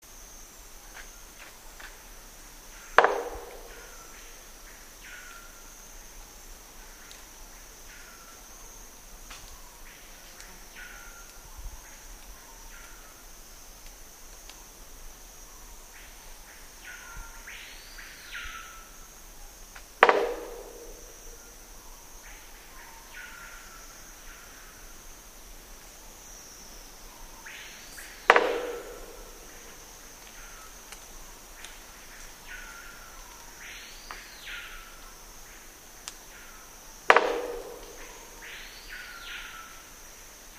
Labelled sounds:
Red-necked Woodpecker (Campephilus rubricollis)
- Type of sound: drumming
- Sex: male
- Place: Sabanitas, Inirida, Guainia, Colombia
- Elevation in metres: 90
- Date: 2014-02-03 12:00